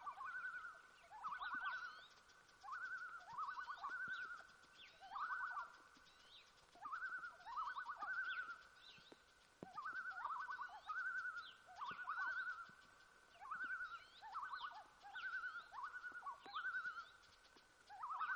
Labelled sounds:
Common Loon (Gavia immer)
- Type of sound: call